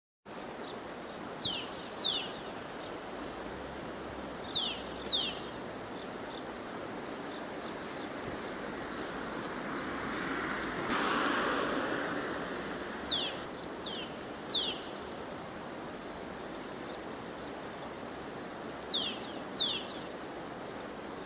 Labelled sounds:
Eurasian Nuthatch (Sitta europaea)
- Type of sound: call
- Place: Trent (near Trento), Provincia di Trento, Trentino-Alto Adige, Italy
- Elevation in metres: 280
- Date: 2016-03-19 10:00